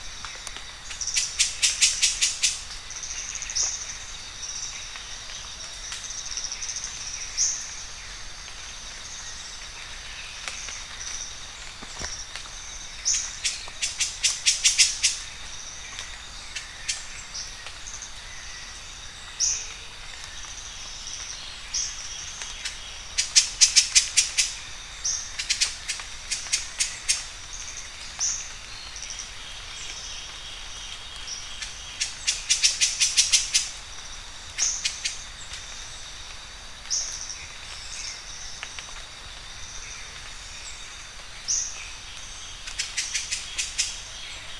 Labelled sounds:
Red-crowned Ant Tanager (Habia rubica)